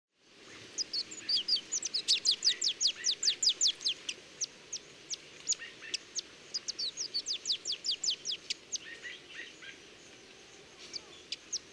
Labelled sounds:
Variable Sunbird (Cinnyris venustus)
- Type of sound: call, song
- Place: Brufut, Kombo North, West Coast Region, Gambia
- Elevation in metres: 10
- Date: 2018-06-18 10:00